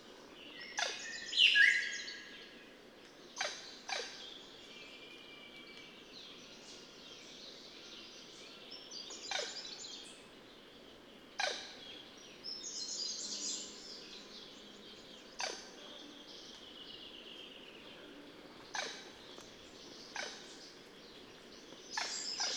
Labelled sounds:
Blue Coua (Coua caerulea)
- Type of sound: call